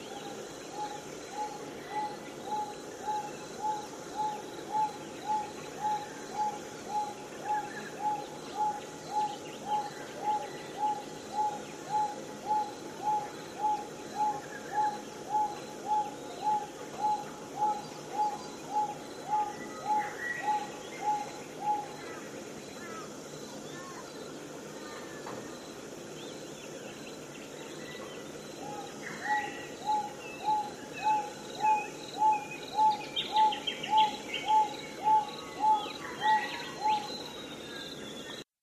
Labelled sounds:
Wonga Pigeon (Leucosarcia melanoleuca)
- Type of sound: song